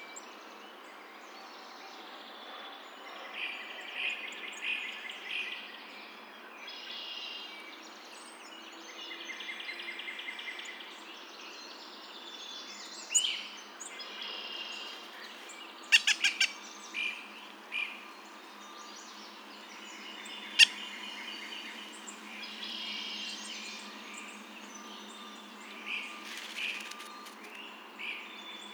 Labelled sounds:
Blue Jay (Cyanocitta cristata)
- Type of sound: imitation
- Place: Elsen's Hill, DuPage County, Illinois, United States
- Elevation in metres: 240
- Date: 2019-05-16 05:56